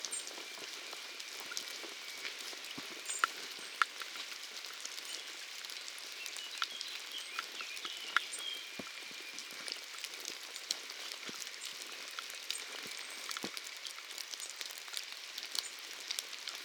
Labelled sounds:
European Robin (Erithacus rubecula)
- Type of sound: alarm call, call, various calls
- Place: Mont-Saxonnex, Haute-Savoie, Auvergne-Rhône-Alpes, France
- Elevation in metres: 1500
- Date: 2020-06-07 09:00